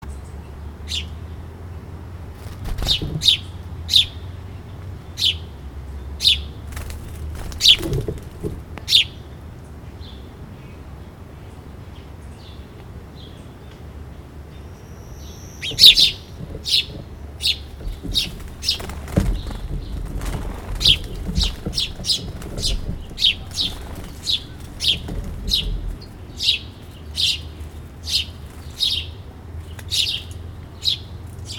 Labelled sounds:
House Sparrow (Passer domesticus)
- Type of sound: call
- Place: Glen Cove, Nassau, New York, United States
- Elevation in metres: 0
- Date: 2015-07-14 18:00